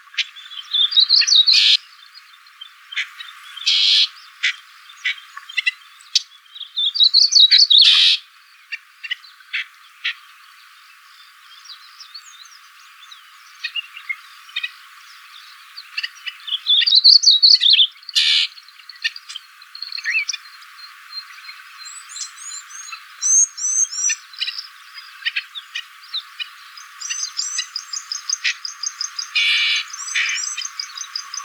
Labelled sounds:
Yellow-bellied Eremomela (Eremomela icteropygialis)
- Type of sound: song
- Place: Klerksdorp, Southern DC, North West, South Africa
- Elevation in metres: 1400
- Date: 2018-01-05 07:00
- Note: Bird singing amongst scattered thorn trees